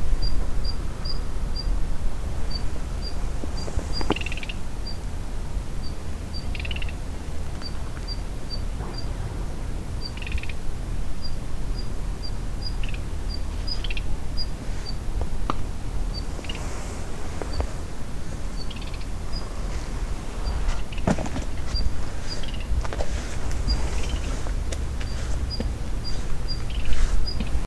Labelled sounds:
Golden Bush Robin (Tarsiger chrysaeus)
- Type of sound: call